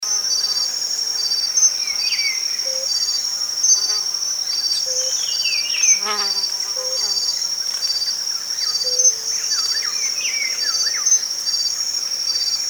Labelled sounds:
Buff-throated Saltator (Saltator maximus)
- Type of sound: song
- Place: Altos, Piaui, Brazil
- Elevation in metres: 220
- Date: 1998-03-14 06:16